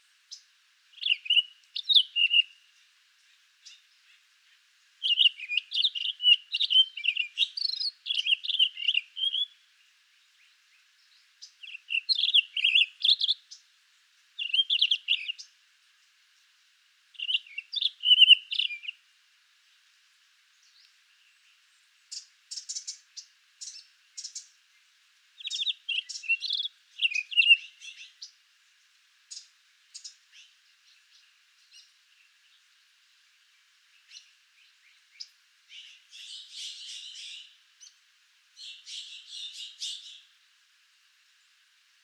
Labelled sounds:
Townsend's Solitaire (Myadestes townsendi)